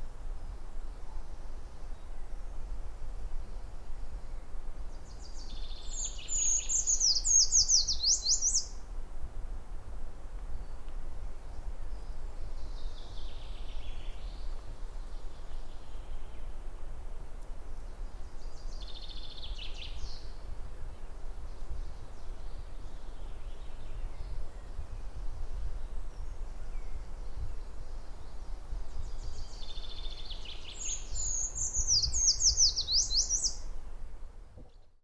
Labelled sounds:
Eurasian Treecreeper (Certhia familiaris)
- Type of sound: song